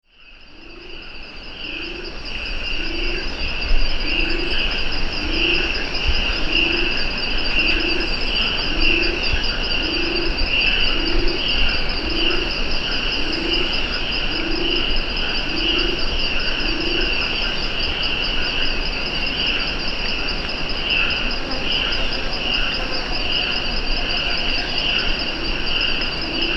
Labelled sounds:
Cream-breasted Fruit Dove (Ptilinopus merrilli)
- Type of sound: song
- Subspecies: faustinoi
- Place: Hamut, Baliuag, Sierra Madre Mountains, Luzon, Philippines
- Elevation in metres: 1200